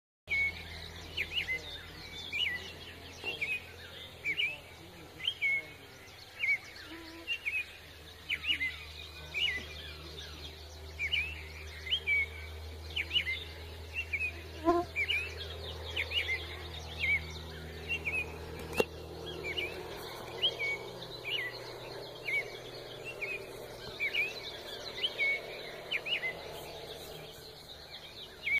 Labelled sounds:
Summer Tanager (Piranga rubra)
- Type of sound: song
- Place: Gila, Grant County, New Mexico, United States
- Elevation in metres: 1400
- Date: 2015-06-24 05:30